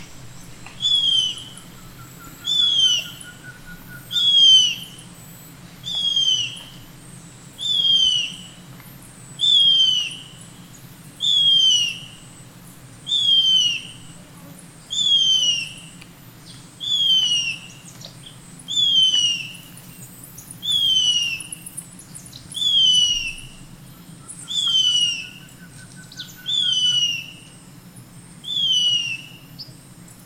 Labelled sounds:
Harpy Eagle (Harpia harpyja)
- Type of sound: call
- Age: juvenile
- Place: Reserva biológica Limoncocha, Ecuador
- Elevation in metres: 240
- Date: 2022-02-20 16:30
- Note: Known immature individual perched in nesting tree, calling soon after one adult passed close to its position